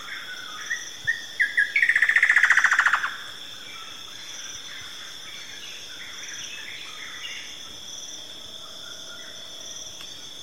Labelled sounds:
Western Nicator (Nicator chloris)
- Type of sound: song